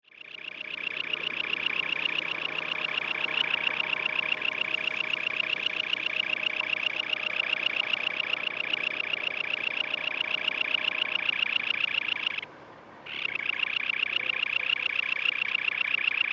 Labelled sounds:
Semipalmated Sandpiper (Calidris pusilla)
- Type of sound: song
- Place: Safety Sound, Nome Census Area, Alaska, United States
- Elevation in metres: 0
- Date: 2017-06-07 12:41